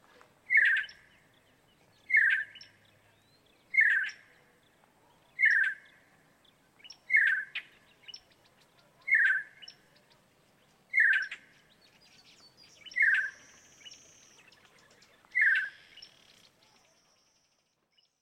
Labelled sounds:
Yellow-crowned Gonolek (Laniarius barbarus)
- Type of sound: song
- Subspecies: barbarus
- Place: Mont Korhogo, Korhogo, Savanes, Ivory Coast
- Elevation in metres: 440
- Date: 2017-05-05 08:30